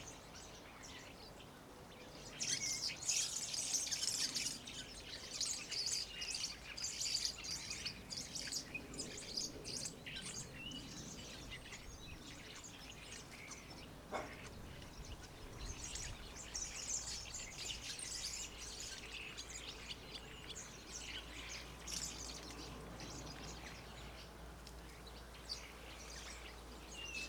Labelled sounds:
Common Starling (Sturnus vulgaris)
- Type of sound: call